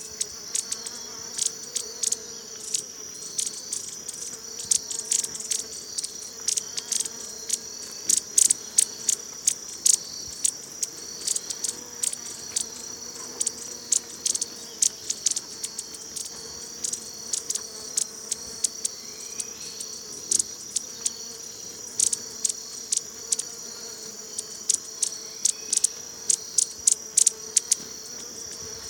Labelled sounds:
Violet-headed Hummingbird (Klais guimeti)
- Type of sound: flight call